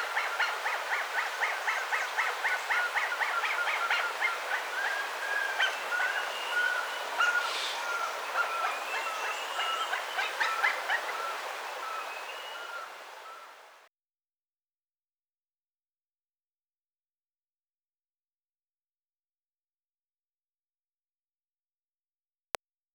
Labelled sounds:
Bearded Guan (Penelope barbata)
- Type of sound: call